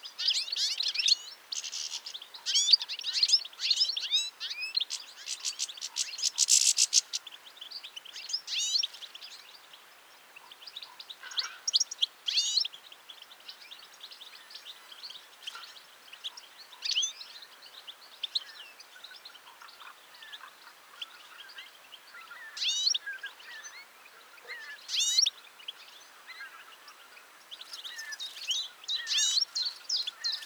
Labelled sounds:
European Goldfinch (Carduelis carduelis)